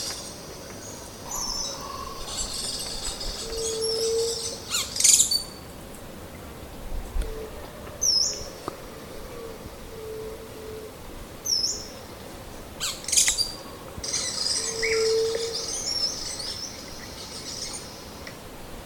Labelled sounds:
Crested Becard (Pachyramphus validus)
- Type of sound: call